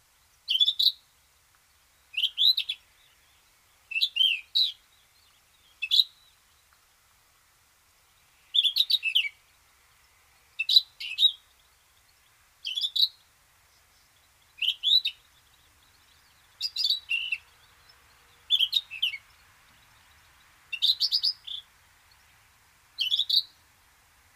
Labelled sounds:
Rufous-tailed Scrub Robin (Cercotrichas galactotes)
- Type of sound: song